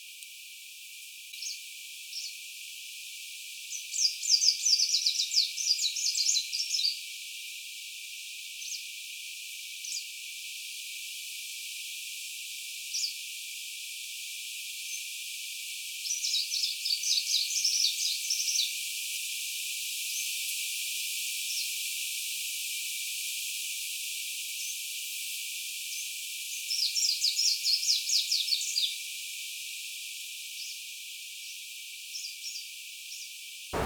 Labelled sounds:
Greenish Warbler (Phylloscopus trochiloides)
- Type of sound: song